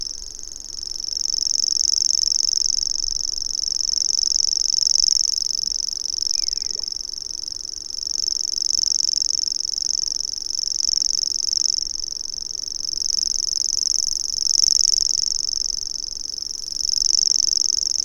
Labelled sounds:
Common Grasshopper Warbler (Locustella naevia)
- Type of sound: song
- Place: Dervaig, Argyll and Bute, Scotland, United Kingdom
- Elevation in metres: 0
- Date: 2011-05-02 21:41